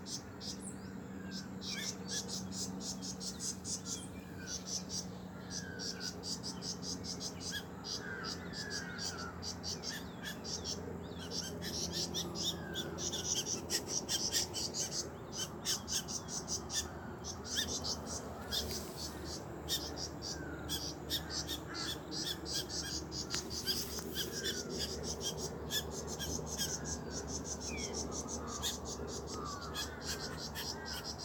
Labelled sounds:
Lewin's Honeyeater (Meliphaga lewinii)
- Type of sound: alarm call